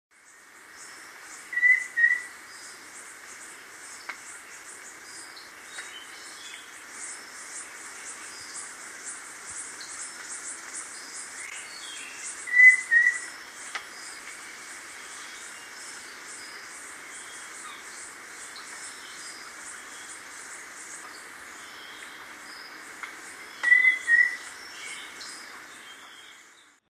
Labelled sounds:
Yellow-breasted Antpitta (Grallaria flavotincta)
- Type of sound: song
- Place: Carchi: Chilma Alto, Ecuador
- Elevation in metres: 2175
- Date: 2002-03-09 17:55